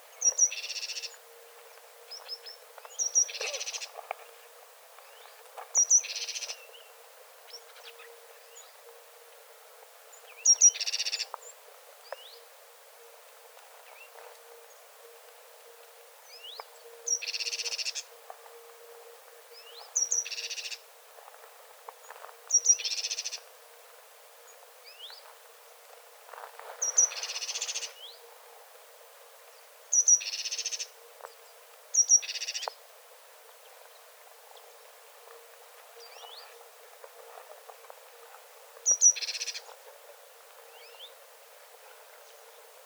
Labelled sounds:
White-naped Tit (Machlolophus nuchalis)
- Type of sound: song